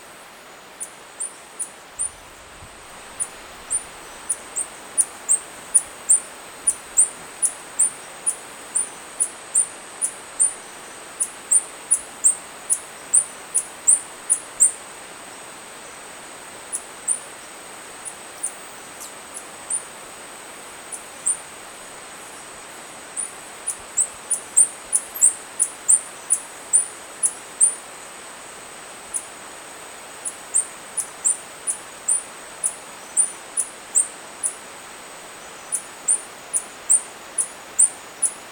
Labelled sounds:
Tooth-billed Hummingbird (Androdon aequatorialis)
- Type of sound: song